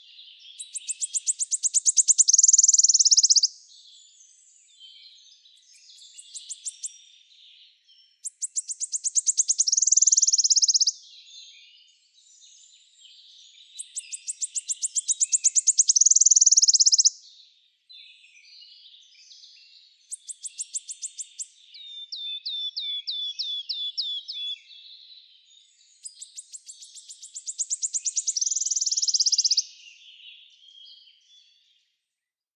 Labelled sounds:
Wood Warbler (Phylloscopus sibilatrix)
- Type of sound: song